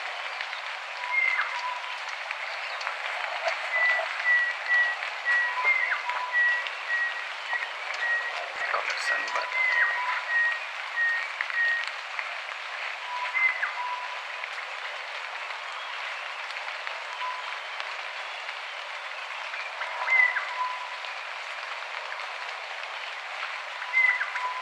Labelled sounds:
East Coast Boubou (Laniarius sublacteus)
- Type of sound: duet, song
- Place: Arabuko-Sokoke Forest, Kenya
- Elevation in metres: 60
- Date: 2022-04-21 07:00
- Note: two different song types, in parts presumably a duet